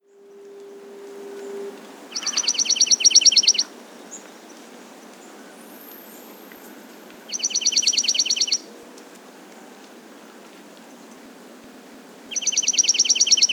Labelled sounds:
Dark-eyed Junco (Junco hyemalis)
- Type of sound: song
- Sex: male
- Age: adult
- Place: Morro Coast Audubon Society Sweet Springs Nature Preserve (near Baywood-Los Osos), San Luis Obispo County, California, United States
- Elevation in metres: 0
- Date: 2022-03-13 17:04
- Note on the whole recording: (Röde Video Mic ME, iPhone 7, Voice Record Pro, 96 kHz, 24 bit rate)